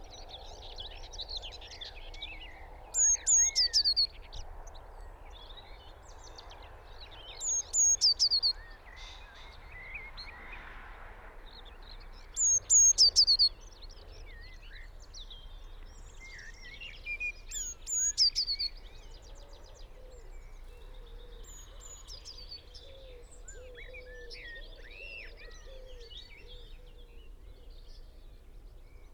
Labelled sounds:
Eurasian Blue Tit (Cyanistes caeruleus)
- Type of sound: song